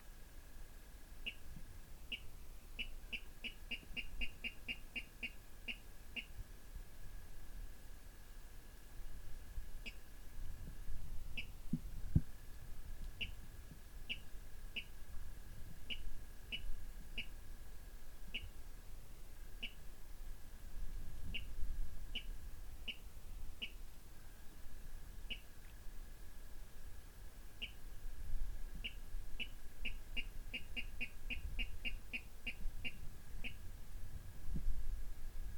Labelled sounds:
Water Rail (Rallus aquaticus)
- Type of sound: song